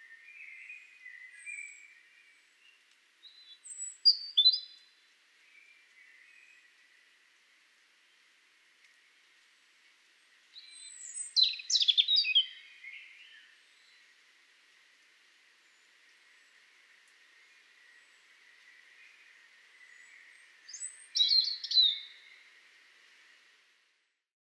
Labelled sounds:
European Robin (Erithacus rubecula)
- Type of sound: song